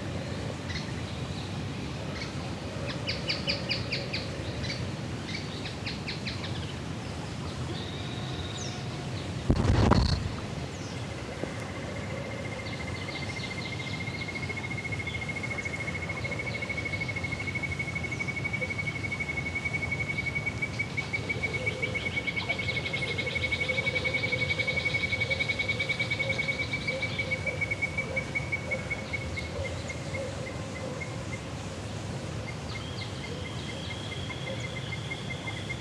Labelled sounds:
Tyrannine Woodcreeper (Dendrocincla tyrannina)